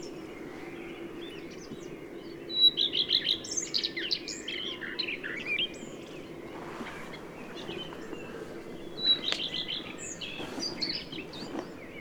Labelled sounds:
Common Redstart (Phoenicurus phoenicurus)
- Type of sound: song